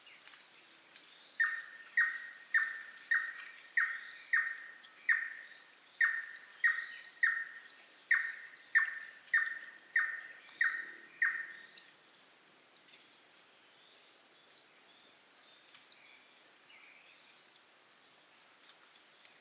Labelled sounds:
Greater Racket-tailed Drongo (Dicrurus paradiseus)
- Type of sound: call
- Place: Penang Island, Penang NP, Malaysia
- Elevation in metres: 320
- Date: 2020-02-12 08:50
- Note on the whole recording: rainforest, 9 series